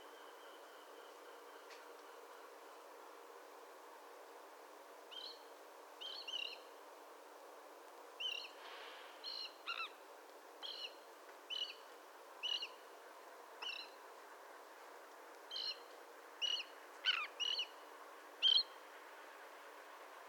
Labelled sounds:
Sandwich Tern (Thalasseus sandvicensis)
- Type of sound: nocturnal flight call